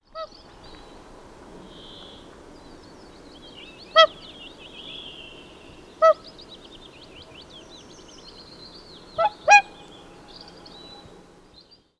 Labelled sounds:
Whooper Swan (Cygnus cygnus)
- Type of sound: call
- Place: Ulsváhke, Hamarøy, Nordland, Norway
- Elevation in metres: 220
- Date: 2021-06-08 16:45
- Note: Pair in breeding territory